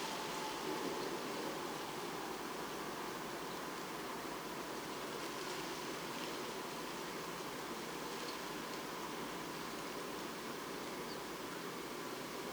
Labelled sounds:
Ortolan Bunting (Emberiza hortulana)
- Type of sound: nocturnal flight call